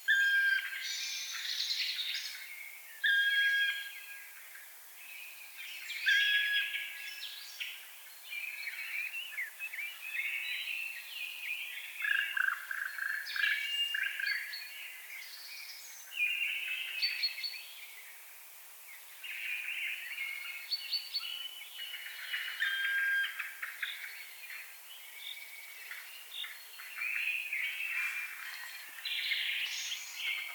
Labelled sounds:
Black Woodpecker (Dryocopus martius)